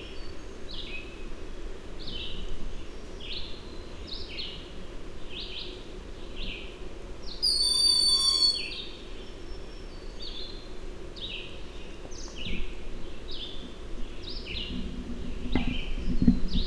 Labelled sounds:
Broad-winged Hawk (Buteo platypterus)